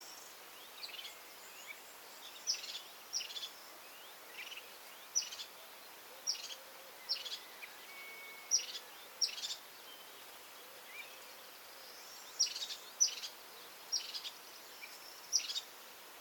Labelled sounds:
European Crested Tit (Lophophanes cristatus)
- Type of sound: call
- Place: Valle del Guadiato (near Villaviciosa de Córdoba), Córdoba, Andalucía, Spain
- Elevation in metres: 320
- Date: 2019-05-20